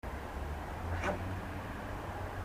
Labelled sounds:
Northern Bald Ibis (Geronticus eremita)
- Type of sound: call
- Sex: female, male
- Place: frontera, cádiz, andalucía, Spain
- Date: 2017-03-01